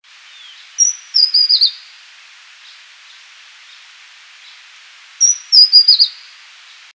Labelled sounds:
Chestnut-headed Tesia (Cettia castaneocoronata)
- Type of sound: song
- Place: Singhalila NP, Darjeeling, India
- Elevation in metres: 3000
- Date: 2009-05-04